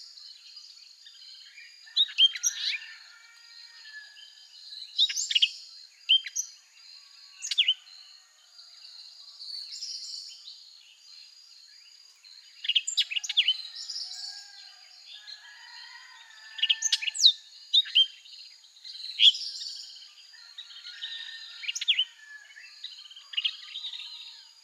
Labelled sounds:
Hooded Oriole (Icterus cucullatus)
- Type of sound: dawn song